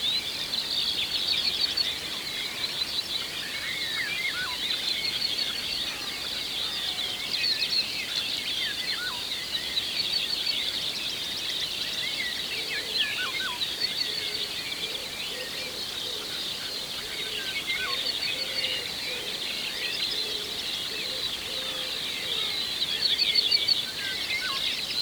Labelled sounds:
Eurasian Golden Oriole (Oriolus oriolus)